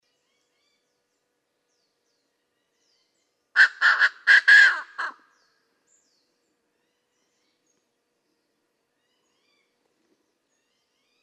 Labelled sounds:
Koklass Pheasant (Pucrasia macrolopha)
- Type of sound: call
- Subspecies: xanthospila
- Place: Badaling National Forest Park, China
- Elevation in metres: 750
- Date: 2018-09-14 05:30
- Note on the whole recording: Six territorial calls & then wing noise as it flew across the narrow valley